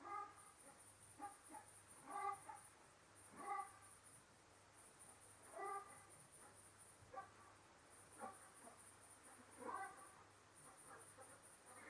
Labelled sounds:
Brant Goose (Branta bernicla)
- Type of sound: nocturnal flight call